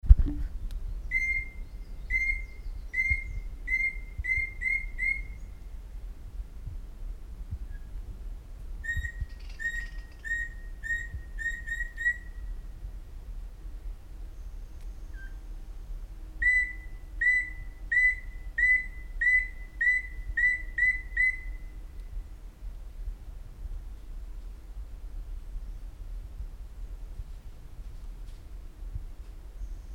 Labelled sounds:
Chestnut-naped Antpitta (Grallaria nuchalis)
- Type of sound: song
- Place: La Colosa, Cajamarca, Tolima., Colombia
- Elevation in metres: 3100
- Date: 2017-02-27 13:30
- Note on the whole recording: Two individuals, in the shrubs and understorey walking only one meter from the microphone, they crossed vocalizing from side to side of the shrubs